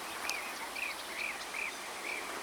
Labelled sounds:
Blue-cheeked Bee-eater (Merops persicus)
- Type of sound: call, flight call
- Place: Ar-Rawda, Shoonah Janoobiah District, Balqa Governorate, Jordan
- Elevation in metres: -160
- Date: 2023-04-04 17:10